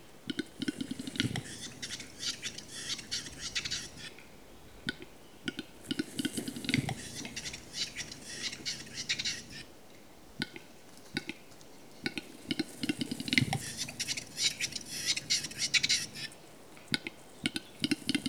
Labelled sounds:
Western Capercaillie (Tetrao urogallus)
- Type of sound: song